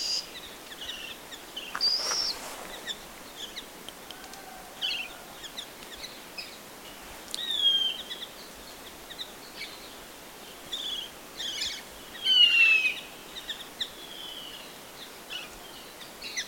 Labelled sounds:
White-throated Laughingthrush (Pterorhinus albogularis)
- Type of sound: call